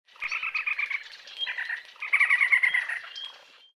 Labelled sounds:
Black-throated Barbet (Tricholaema melanocephala)
- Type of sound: call
- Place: Negele - Yabello road, Ethiopia
- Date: 2015-12-14 12:00